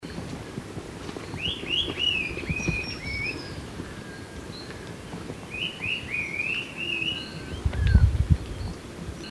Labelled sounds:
Rufous-browed Peppershrike (Cyclarhis gujanensis)
- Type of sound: song
- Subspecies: virenticeps
- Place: Loja: Bosque de Hanne, 2 km WSW Utuana, Ecuador
- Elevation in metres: 2500
- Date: 1991-02-06 06:00